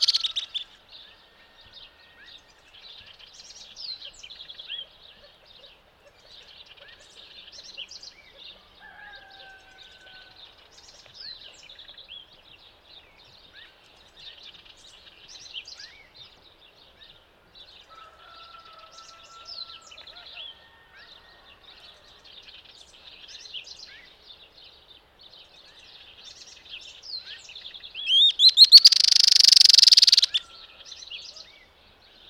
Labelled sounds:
Dark-bellied Cinclodes (Cinclodes patagonicus)
- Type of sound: song